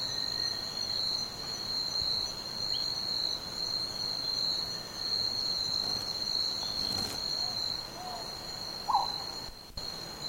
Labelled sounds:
Luzon Hawk-Owl (Ninox philippensis)
- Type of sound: song